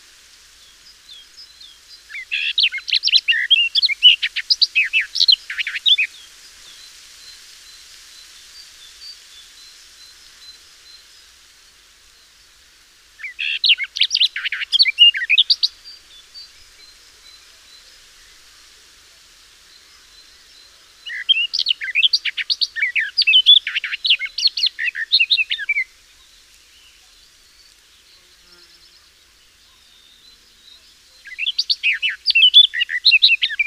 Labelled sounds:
Barred Warbler (Curruca nisoria)
- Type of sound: song